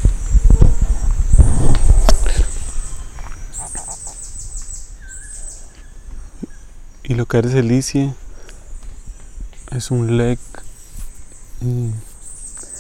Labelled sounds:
Blue-throated Sapphire (Chlorestes eliciae)
- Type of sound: song